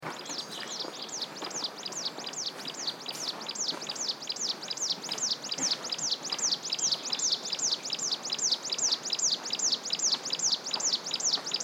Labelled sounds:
Chinese Leaf Warbler (Phylloscopus yunnanensis)
- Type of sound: song
- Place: location in Changqing nature reserve, Shaanxi, China
- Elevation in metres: 2000
- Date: 2012-06-23 10:20
- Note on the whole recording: Calling from the pinnicle of a tall pointed pine. Same individual as in XC113240